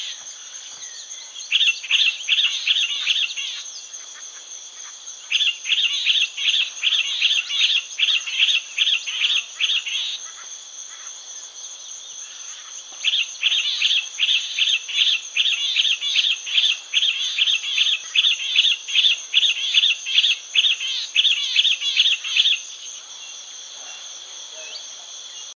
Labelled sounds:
Yellow-breasted Apalis (Apalis flavida)
- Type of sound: song